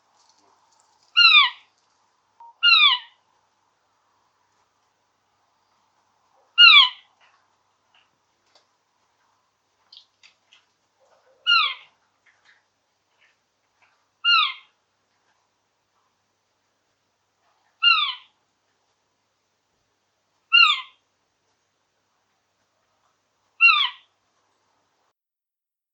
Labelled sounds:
Eurasian Scops Owl (Otus scops)
- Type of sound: alarm call
- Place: Arrondissement d'Aix-en-Provence (near Le Puy-Sainte-Réparade), Bouches-du-Rhône, Provence-Alpes-Côte d'Azur, France
- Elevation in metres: 200
- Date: 2022-07-25 22:00